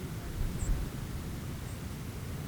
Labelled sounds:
Saltmarsh Sparrow (Ammospiza caudacuta)
- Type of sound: flight call
- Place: Westport, Bristol, Massachusetts, United States
- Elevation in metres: 0
- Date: 2013-09-19 06:30